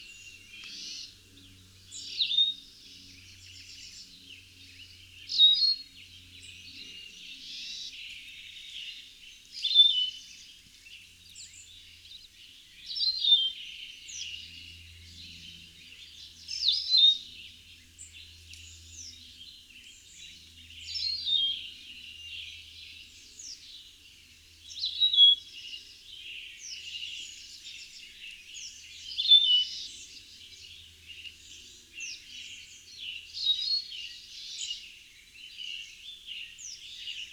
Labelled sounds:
Russet Nightingale-Thrush (Catharus occidentalis)
- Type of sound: song
- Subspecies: fulvescens
- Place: Parque las maravillas, Topilejo, Mexico
- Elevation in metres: 2900
- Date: 2018-06-10 08:00